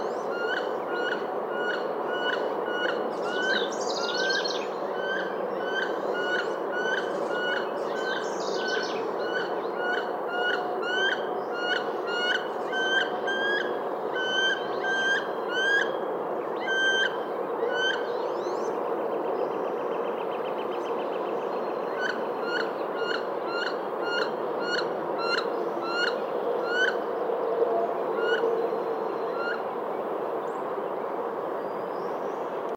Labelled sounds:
Wood Duck (Aix sponsa)
- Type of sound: alarm call